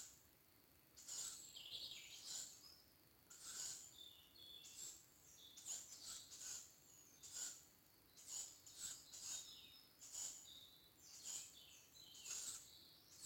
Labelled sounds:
Tawny Owl (Strix aluco)